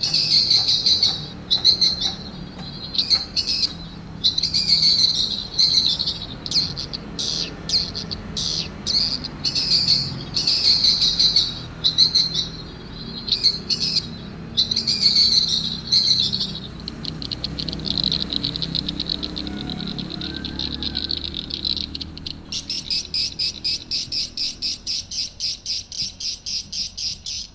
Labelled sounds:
Edible-nest Swiftlet (Aerodramus fuciphagus)
- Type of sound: call